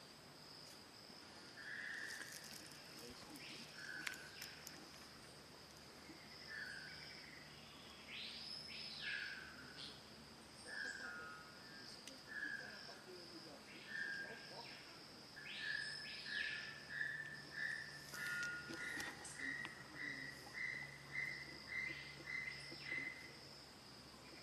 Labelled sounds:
Brown Tinamou (Crypturellus obsoletus)
- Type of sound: song
- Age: adult
- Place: FLONA de Carajás, Brazil
- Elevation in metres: 700
- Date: 2023-09-09 13:38
- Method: in the hand